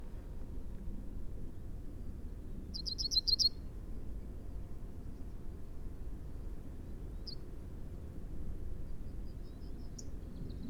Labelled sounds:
Yellowhammer (Emberiza citrinella)
- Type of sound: call, song
- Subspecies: citrinella
- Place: Great Britain (near West Heslerton), North Yorkshire, England, United Kingdom
- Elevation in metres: 160
- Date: 2019-02-20 09:35